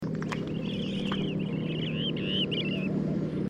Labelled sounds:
White-throated Bee-eater (Merops albicollis)
- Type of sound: call
- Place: Marabah, Ragal Almaa, Aseer Province, Saudi Arabia
- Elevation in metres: 340
- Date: 2022-08-19 07:00